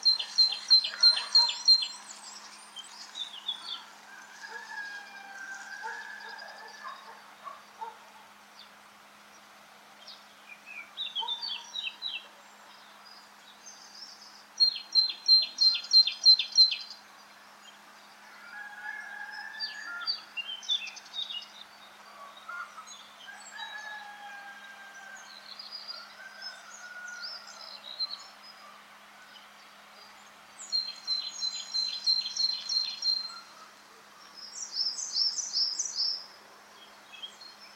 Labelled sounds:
Great Tit (Parus major)
- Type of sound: song
- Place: Salvador de Briteiros, Guimarães, Braga, Portugal
- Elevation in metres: 140
- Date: 2024-03-31 12:12